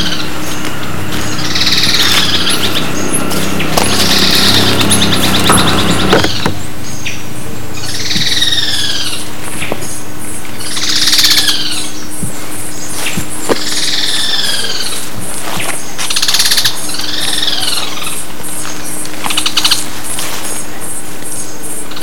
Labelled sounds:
Flammulated Treehunter (Thripadectes flammulatus)
- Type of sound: song